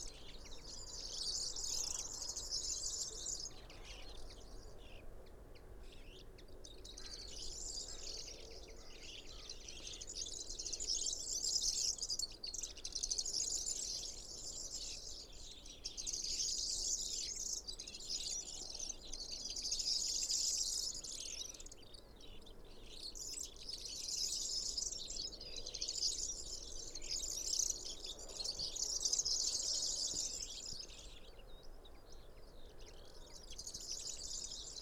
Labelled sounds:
Corn Bunting (Emberiza calandra)
- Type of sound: call, song
- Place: Ryedale District (near West Lutton), North Yorkshire, England, United Kingdom
- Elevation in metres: 90
- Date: 2015-03-14 08:08